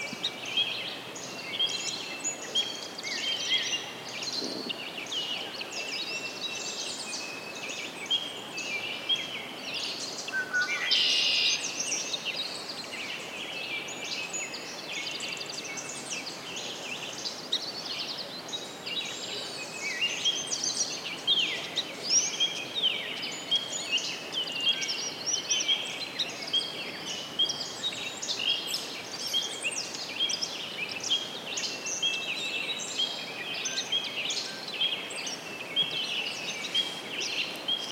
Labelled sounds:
Red-winged Blackbird (Agelaius phoeniceus)
- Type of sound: song